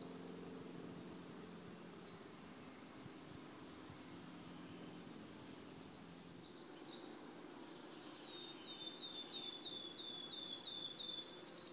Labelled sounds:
Wood Warbler (Phylloscopus sibilatrix)
- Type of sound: song